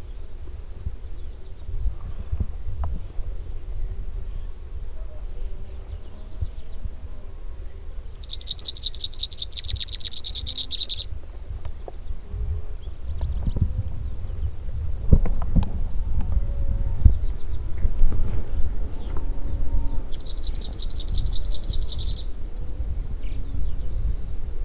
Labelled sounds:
Greater Yellow Finch (Sicalis auriventris)
- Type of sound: song